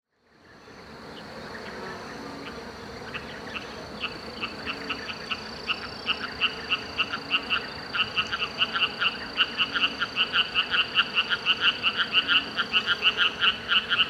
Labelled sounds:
Broad-palmed Frog (Litoria latopalmata)
- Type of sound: advertisement call
- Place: Weddin Mountains National Park (near Piney Range), Weddin Shire Council, New South Wales, Australia
- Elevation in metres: 360
- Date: 2021-10-08 18:00